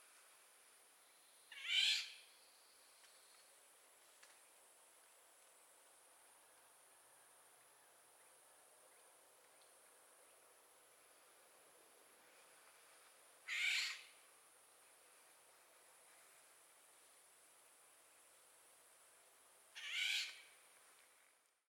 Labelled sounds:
Eurasian Golden Oriole (Oriolus oriolus)
- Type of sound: begging call